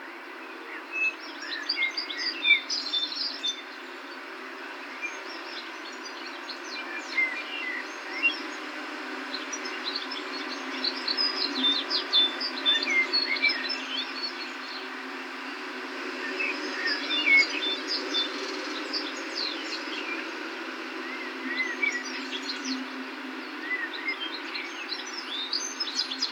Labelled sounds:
European Goldfinch (Carduelis carduelis)